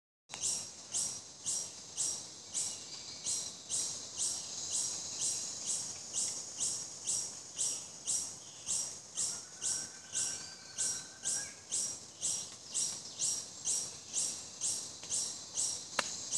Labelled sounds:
Long-billed Hermit (Phaethornis longirostris)
- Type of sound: Leck, call
- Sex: male
- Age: adult
- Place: Ancón, Panama, Panama
- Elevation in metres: 70
- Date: 2020-09-22 10:00